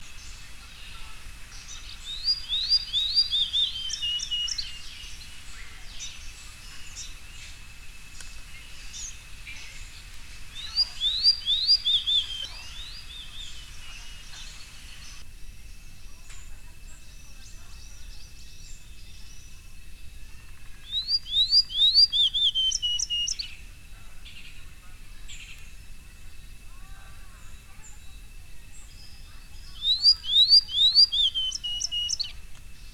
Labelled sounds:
Morelet's Seedeater (Sporophila morelleti)
- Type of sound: song
- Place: Palenque ruins, Chiapas 50 -, Mexico
- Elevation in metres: 200
- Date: 2003-04-08 09:15